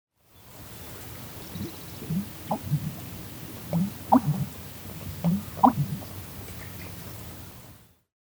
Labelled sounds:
American Bittern (Botaurus lentiginosus)
- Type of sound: song
- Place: Ton Tache Wetlands, Tulare County, California, United States
- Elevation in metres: 60
- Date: 2022-04-07 11:19